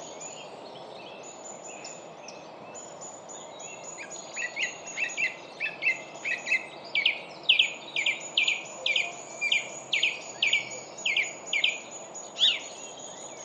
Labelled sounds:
Song Thrush (Turdus philomelos)
- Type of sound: song